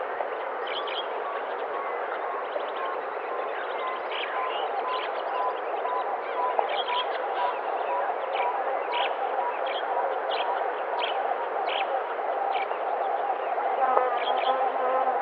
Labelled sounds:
Vieillot's Barbet (Lybius vieilloti)
- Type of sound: song
- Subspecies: rubescens
- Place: Bouna, Savanes, Ivory Coast
- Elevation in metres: 200
- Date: 2018-01-24 07:30